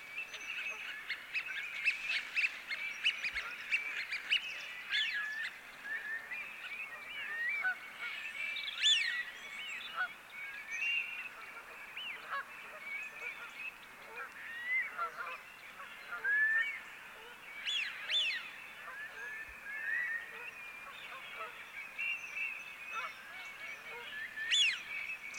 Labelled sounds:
Eurasian Curlew (Numenius arquata)
- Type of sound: call